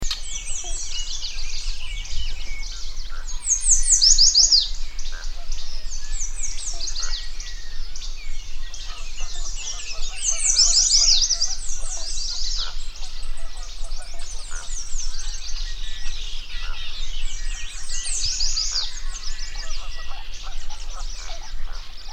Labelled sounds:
Northern Raven (Corvus corax)
- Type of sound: call
- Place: 3 km south of Fishing Lake, SK, Canada
- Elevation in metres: 3
- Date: 2013-05-28 05:52